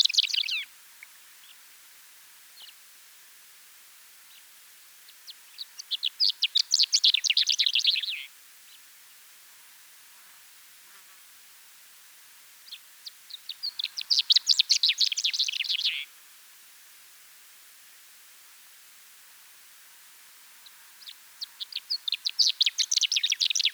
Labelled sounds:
Fawn-colored Lark (Calendulauda africanoides)
- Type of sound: song